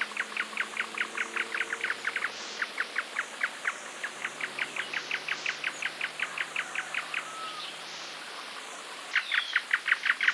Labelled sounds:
Serra Antwren (Formicivora serrana)